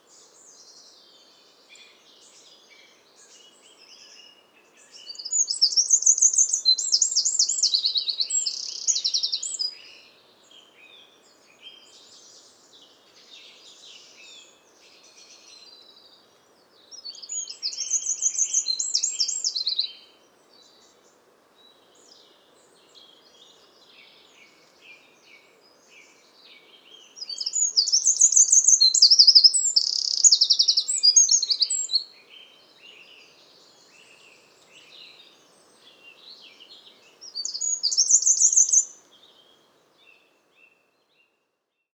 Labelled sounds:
Eurasian Wren (Troglodytes troglodytes)
- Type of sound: song